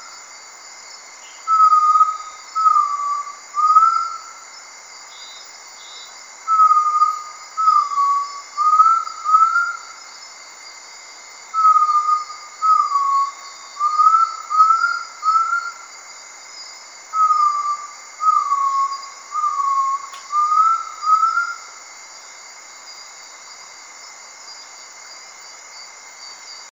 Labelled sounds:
Tawny-faced Quail (Rhynchortyx cinctus)
- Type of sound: song